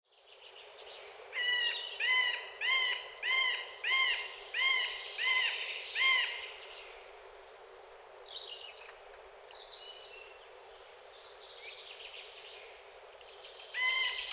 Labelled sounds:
Middle Spotted Woodpecker (Dendrocoptes medius)
- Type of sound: song
- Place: Gmina Iłowo-Osada (near Iłowo-Osada), Działdowo County, Warmian-Masurian Voivodeship, Poland
- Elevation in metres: 170
- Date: 2014-04-24 08:00
- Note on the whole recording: Habitat: old deciduous forest - oak, beech, linden